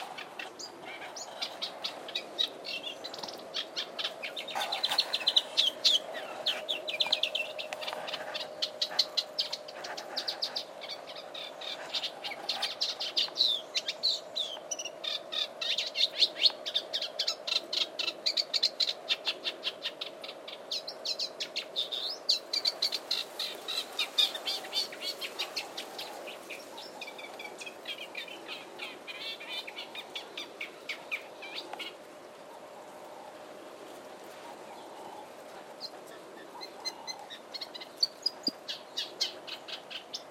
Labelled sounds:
African Reed Warbler (Acrocephalus baeticatus)
- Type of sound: song
- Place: Aberdeen Plain, Western District, Eastern Cape, South Africa
- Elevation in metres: 850
- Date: 2017-09-14 10:30
- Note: Bird seen foraging and calling from a dry reedbed in the dry Karoo